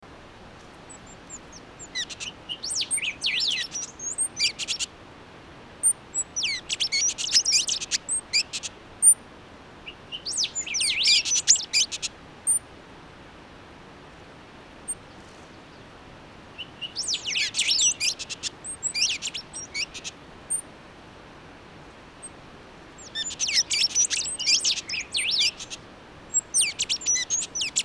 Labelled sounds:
Cochabamba Mountain Finch (Poospiza garleppi)
- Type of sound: call, song
- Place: Middle Cerro Tunari, Cochabamba dept., Bolivia
- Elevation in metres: 3400
- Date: 2013-08-21 08:45
- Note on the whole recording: song and calls in response to playback from the same pair as in XC146825